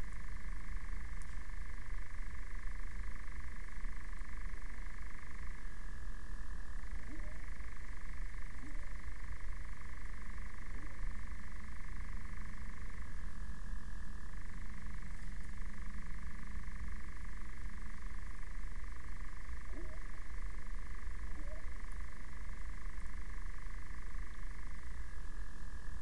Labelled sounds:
European Nightjar (Caprimulgus europaeus)
- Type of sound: song